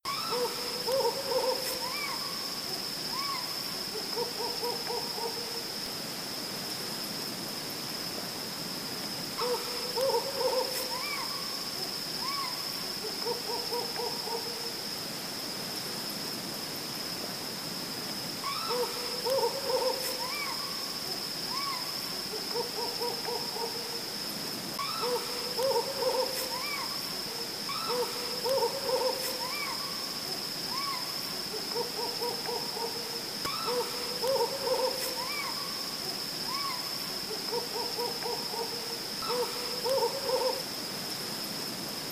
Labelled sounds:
Omani Owl (Strix butleri)
- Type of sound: call, song
- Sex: female, male
- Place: North Dead Sea, Israel
- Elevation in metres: 20
- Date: 2015-05-26 01:00
- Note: in this recording you can hear the male in the front and female with the high calls in the background all recordings were done using IPhone 6 and transformed to MP3 on computer, fledglings age is about 40 days no professional equipment was used the Species Hume's Owl refers to a bird from different regions, this bird now called Desert Owl - Strix Hadorami see article Kirwan et al 2015 Multiple lines of evidence confirm that Hume’s Owl Strix butleri (A. O. Hume, 1878) is two species, with description of an unnamed species. Z